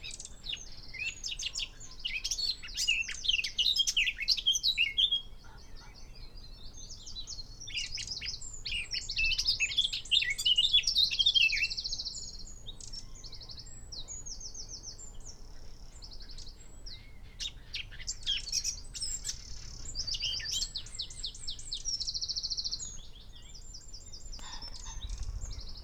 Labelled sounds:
Eurasian Blackcap (Sylvia atricapilla)
- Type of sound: song